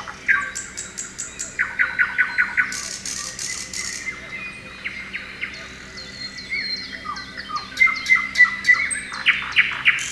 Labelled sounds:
Thrush Nightingale (Luscinia luscinia)
- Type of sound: song